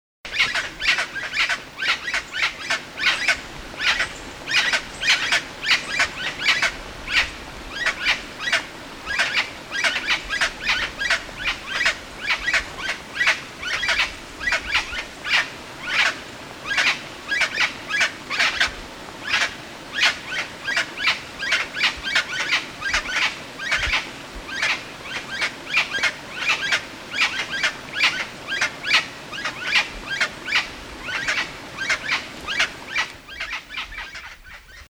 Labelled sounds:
Colombian Chachalaca (Ortalis columbiana)
- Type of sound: song
- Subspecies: columbiana
- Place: Alrededores de Roncesvalles, Tolima, Colombia
- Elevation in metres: 2500
- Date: 2000-01-07 12:00